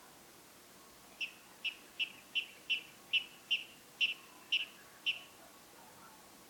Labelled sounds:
Water Rail (Rallus aquaticus)
- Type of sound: nocturnal flight call
- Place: Arrondissement de Chinon (near Savigné-sur-Lathan), Indre-et-Loire, Centre-Val de Loire, France
- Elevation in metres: 90
- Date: 2023-05-16 00:15